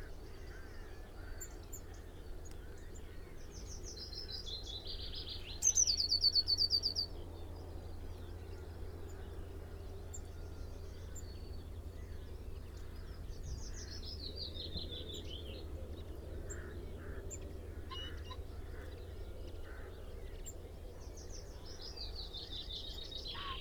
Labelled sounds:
Eurasian Blue Tit (Cyanistes caeruleus)